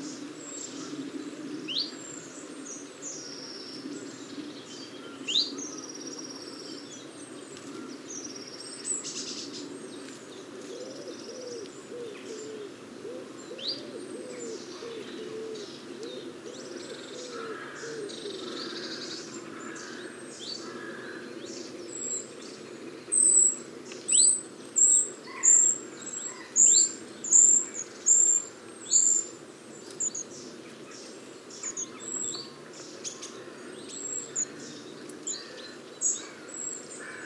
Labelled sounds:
Common Chiffchaff (Phylloscopus collybita)
- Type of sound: call